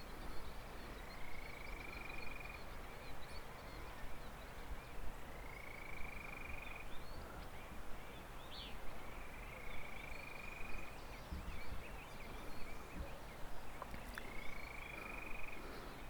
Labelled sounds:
Pale-bellied Tapaculo (Scytalopus griseicollis)
- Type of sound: song